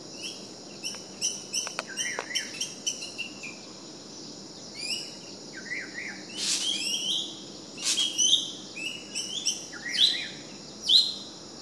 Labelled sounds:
Bronzed Drongo (Dicrurus aeneus)
- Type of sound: alarm call, call
- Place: Douliu City, Yunlin County, Taiwan
- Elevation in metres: 120
- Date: 2014-05-14 08:30
- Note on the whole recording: Three Bronzed Drongos were attacked an adult Crested Goshawk in nest